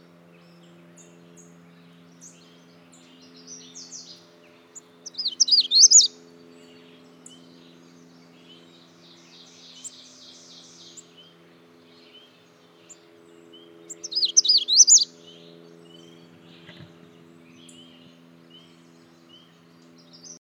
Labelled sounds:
Magnolia Warbler (Setophaga magnolia)
- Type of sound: song